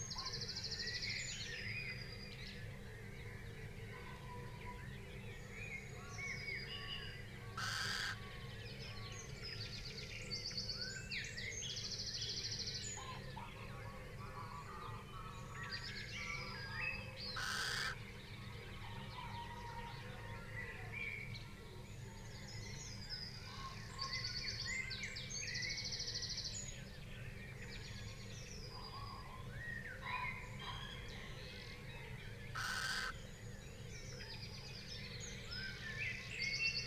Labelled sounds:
Little Owl (Athene noctua)
- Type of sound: call